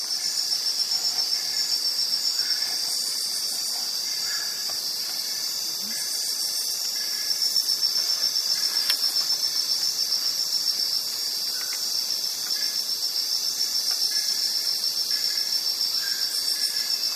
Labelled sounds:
White-winged Potoo (Nyctibius leucopterus)
- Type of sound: call
- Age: adult
- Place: Jaci Paraná, Rondônia, Brazil
- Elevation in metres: 140
- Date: 2023-08-05 21:21
- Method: in the hand